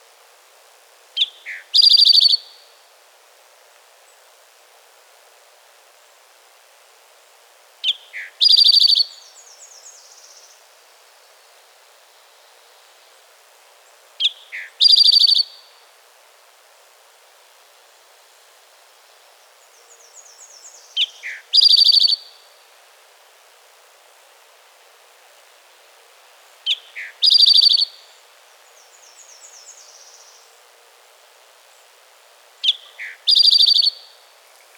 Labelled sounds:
Eastern Towhee (Pipilo erythrophthalmus)
- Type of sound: song